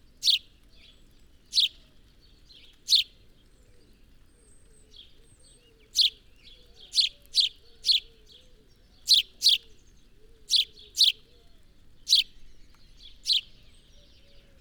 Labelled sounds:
Eurasian Tree Sparrow (Passer montanus)
- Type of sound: call